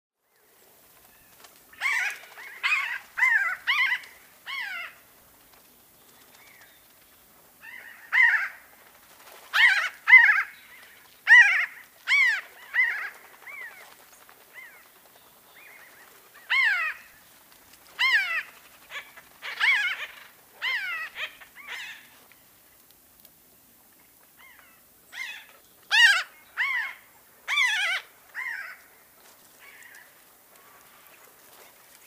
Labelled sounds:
Pinyon Jay (Gymnorhinus cyanocephalus)
- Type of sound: call
- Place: Big Laguna Lake, Cleveland National Forest (near Mount Laguna), San Diego County, California, United States
- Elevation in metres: 1600
- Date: 2018-11-17 07:46
- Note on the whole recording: dozens, coyote in background